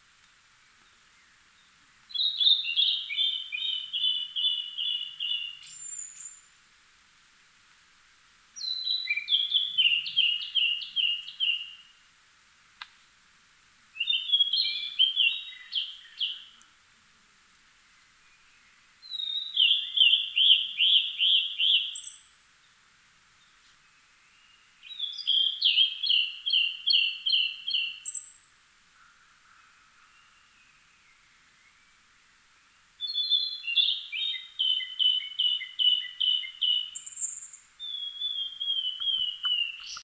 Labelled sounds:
Zappey's Flycatcher (Cyanoptila cumatilis)
- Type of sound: song